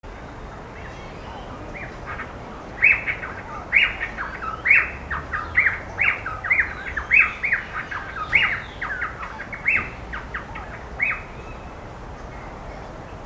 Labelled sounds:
Rufous-backed Wren (Campylorhynchus capistratus)
- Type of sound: song
- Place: Sámara, Provincia de Guanacaste, Costa Rica
- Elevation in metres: 10
- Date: 2017-01-19 10:00